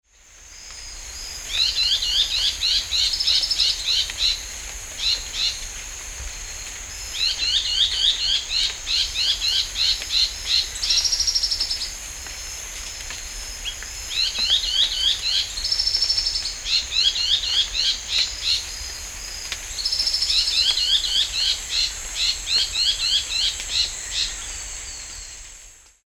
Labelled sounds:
Tawny-crowned Greenlet (Tunchiornis ochraceiceps)
- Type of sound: call
- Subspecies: bulunensis
- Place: Esmeraldas: Playa de Oro, village and vicinity, Río Santiago, Ecuador
- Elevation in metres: 130